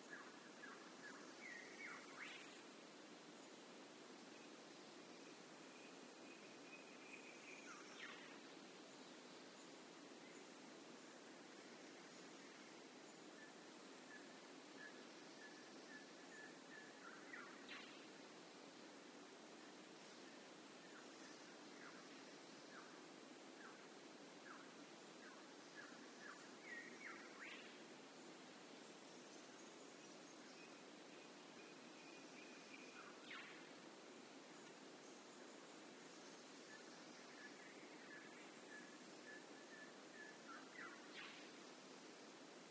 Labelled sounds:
Black-chinned Whistler (Pachycephala mentalis)
- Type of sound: song